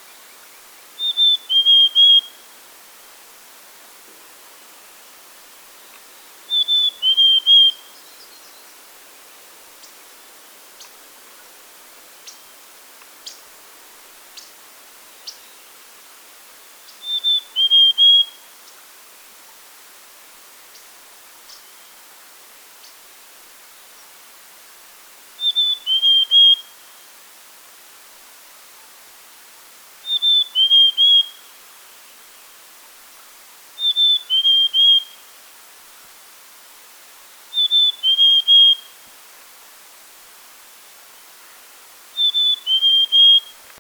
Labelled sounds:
Mountain Chickadee (Poecile gambeli)
- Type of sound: song